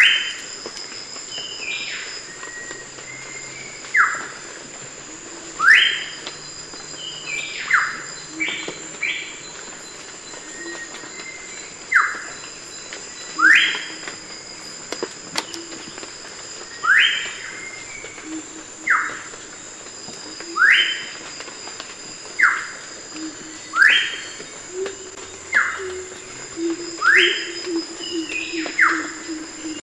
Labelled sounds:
Black-sided Robin (Poecilodryas hypoleuca)
- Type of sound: song